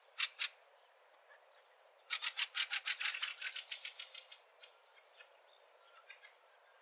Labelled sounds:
Fieldfare (Turdus pilaris)
- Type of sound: call
- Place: Oder-Spree (near Storkow (Mark)), Brandenburg, Germany
- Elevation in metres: 40
- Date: 2020-04-16 07:54